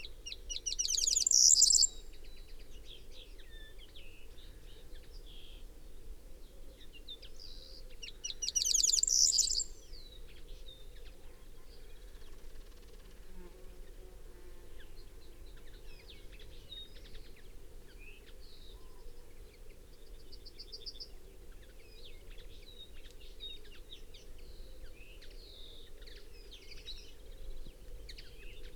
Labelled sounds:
Corn Bunting (Emberiza calandra)
- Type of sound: song